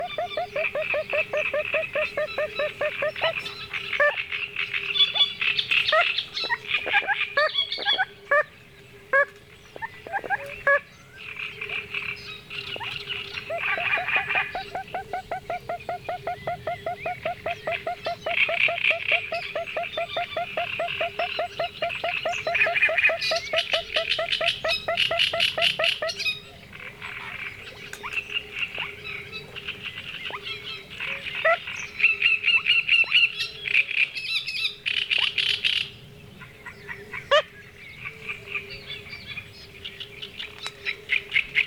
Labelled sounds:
Little Crake (Zapornia parva)
- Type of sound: alarm call, call, song
- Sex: female, male
- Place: Gmina Poświętne (near Pietkowo Drugie), białostocki, Podlaskie Voivodeship, Poland
- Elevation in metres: 120
- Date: 2014-06-03 20:00